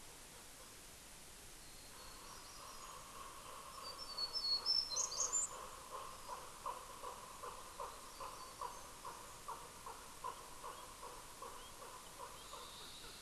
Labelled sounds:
Townsend's Warbler (Setophaga townsendi)
- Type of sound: song